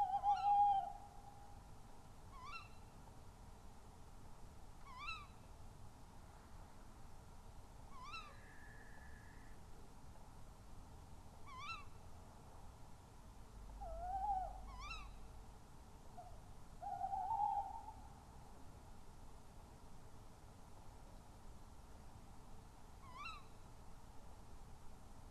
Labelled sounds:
Tawny Owl (Strix aluco)